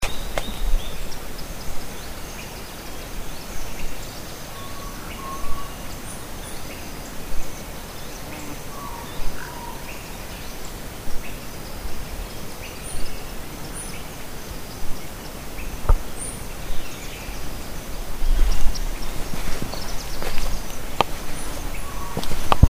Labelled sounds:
Sick's Swift (Chaetura meridionalis)
- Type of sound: song
- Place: Tres Cruces, PN Calilegua, Jujuy, Argentina
- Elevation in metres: 800
- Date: 2013-01-26 16:00